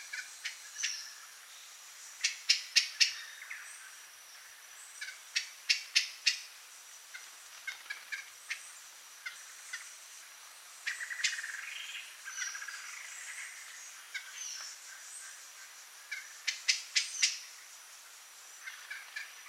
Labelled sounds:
Red-crowned Ant Tanager (Habia rubica)